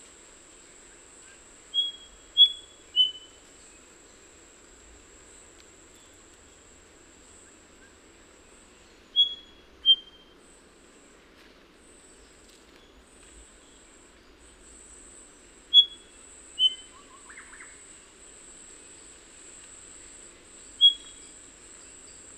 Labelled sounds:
Grey Whistler (Pachycephala simplex)
- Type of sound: song